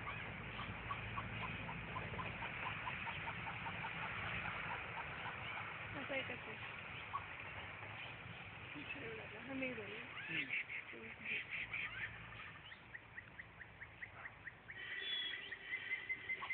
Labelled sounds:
Malabar Grey Hornbill (Ocyceros griseus)
- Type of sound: call